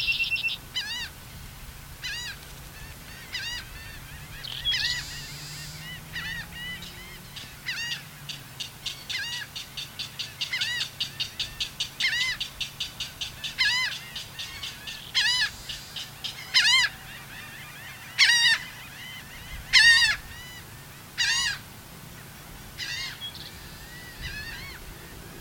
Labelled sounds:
Seaside Sparrow (Ammospiza maritima)
- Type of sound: song